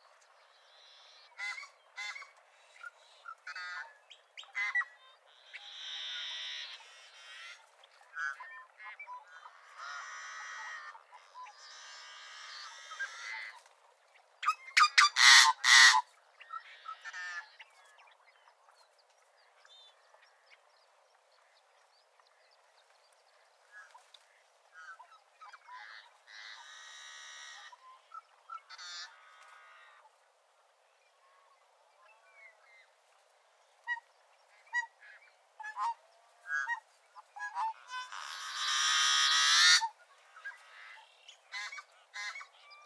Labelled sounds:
Yellow-headed Blackbird (Xanthocephalus xanthocephalus)